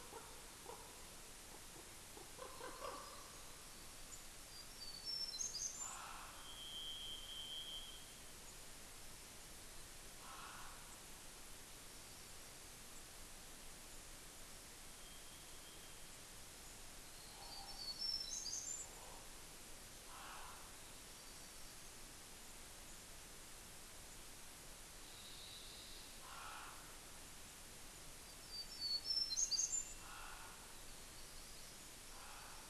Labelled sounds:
Townsend's Warbler (Setophaga townsendi)
- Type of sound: song
- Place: Ramsay Island, Haida Gwaii, British Columbia, Canada
- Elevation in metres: 20
- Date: 2013-06-30 06:30